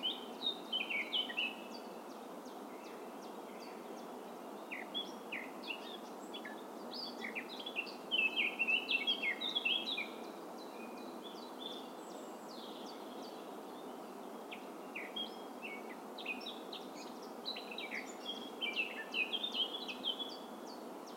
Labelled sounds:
Eurasian Blackcap (Sylvia atricapilla)
- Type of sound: song